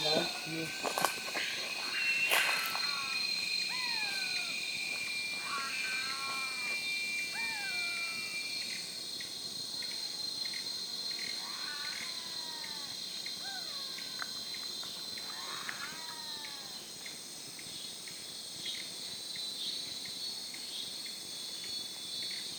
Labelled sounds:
Great Jacamar (Jacamerops aureus)
- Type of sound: call, song
- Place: Manacapuru, Amazonas, Brazil
- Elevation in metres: 40
- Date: 2019-08-13 08:30